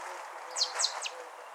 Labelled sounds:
Common Blackbird (Turdus merula)
- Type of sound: call
- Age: juvenile
- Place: Wijk bij Duurstede, Wijk bij Duurstede, Utrecht, Netherlands
- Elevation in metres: 4
- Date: 2020-05-29 16:38
- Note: Bird seen (juvenile), although hidden between leaves of a tree in a neighbouring backyard. Quite explosive calls, given at well spaced intervals (minutes). ID, see e.g. XC548442, XC548444, XC548445. Same bird as XC563094 and XC563096